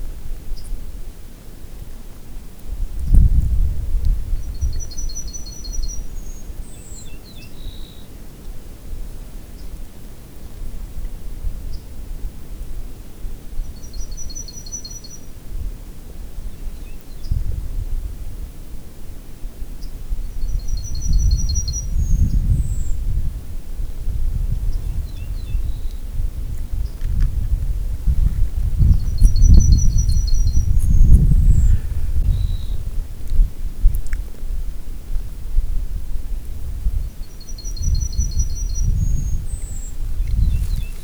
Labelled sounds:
Yellowhammer (Emberiza citrinella)
- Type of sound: song